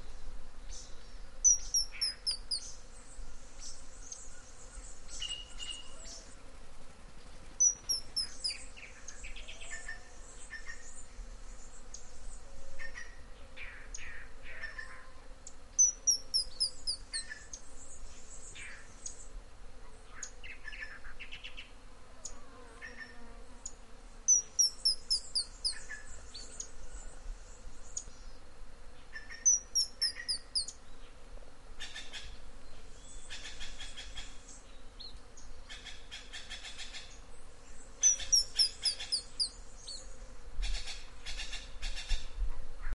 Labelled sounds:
Amazilia Hummingbird (Amazilis amazilia)
- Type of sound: song